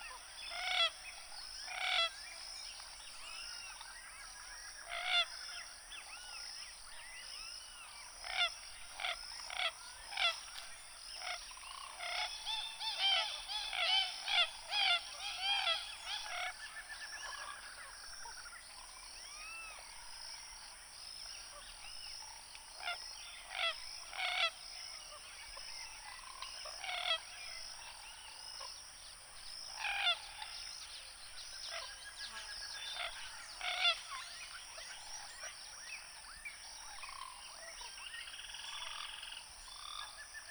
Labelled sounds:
Common Gallinule (Gallinula galeata)
- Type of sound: call